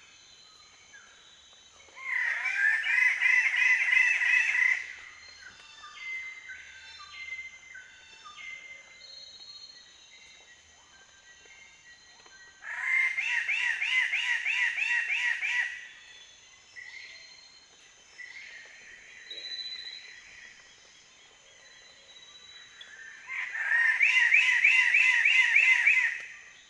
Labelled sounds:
Standardwing (Semioptera wallacii)
- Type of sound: song